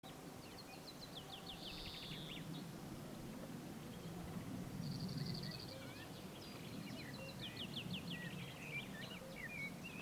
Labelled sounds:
European Greenfinch (Chloris chloris)
- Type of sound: call-song
- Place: Korkuteli, Antalya, Turkey
- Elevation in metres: 1900
- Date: 2023-05-09 10:00